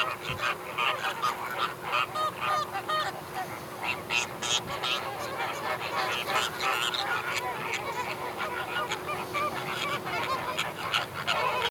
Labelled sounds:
American Flamingo (Phoenicopterus ruber)
- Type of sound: call